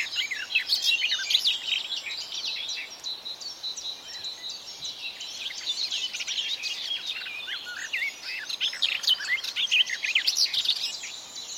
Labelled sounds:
Garden Warbler (Sylvia borin)
- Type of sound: song